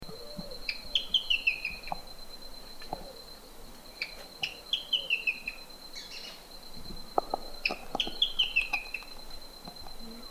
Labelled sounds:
Pearly-vented Tody-Tyrant (Hemitriccus margaritaceiventer)
- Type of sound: call, song
- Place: Faz. Verde Mar, Ribas do Rio Pardo, Mato Grosso do Sul, Brazil
- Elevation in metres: 380
- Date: 2012-09-13 07:00
- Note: FNJV 29496 - Casa da Floresta